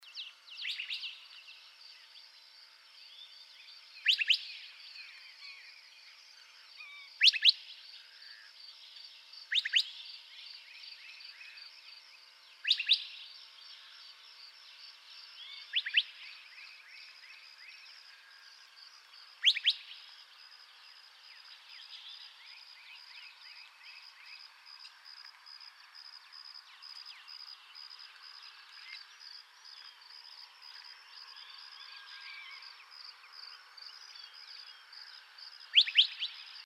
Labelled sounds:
Curve-billed Thrasher (Toxostoma curvirostre)
- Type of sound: call
- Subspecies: celsum
- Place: Kings Highway, W of Douglas, Cochise County, Arizona, United States
- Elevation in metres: 1200
- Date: 2017-07-31 05:10
- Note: 3.5 miles S of Double Adobe Road on Kings Highway; location on map perhaps not precisely that accurate